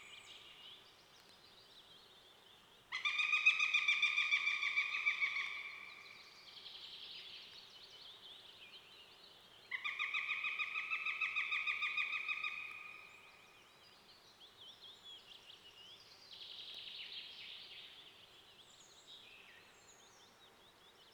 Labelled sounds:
Northern Goshawk (Accipiter gentilis)
- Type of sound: call